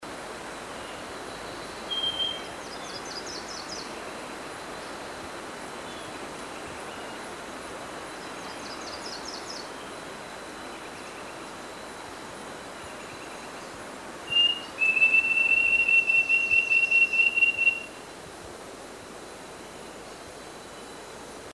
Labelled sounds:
Wing-banded Wren (Microcerculus bambla)
- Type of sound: song
- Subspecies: albigularis
- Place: Napo: km 11.6 Narupa-Loreto road, Ecuador
- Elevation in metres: 1350
- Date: 2004-07-10 05:55